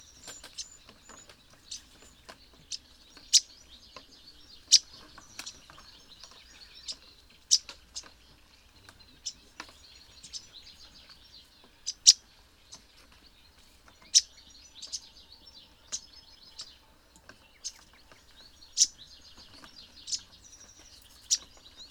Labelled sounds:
Cetti's Warbler (Cettia cetti)
- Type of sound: call
- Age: juvenile
- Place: Lattes, Hérault, Occitanie, France
- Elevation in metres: 0
- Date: 2019-05-16 09:05
- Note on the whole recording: Tascam DR05 - Wildtronics parabole. During a bird training for AFB (Agence française de la Biodiversité), French Agency for Biodiversity. Juvenile moving in the reed beds